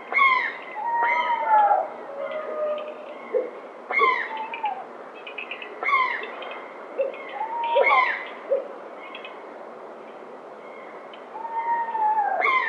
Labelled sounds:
Mottled Owl (Strix virgata)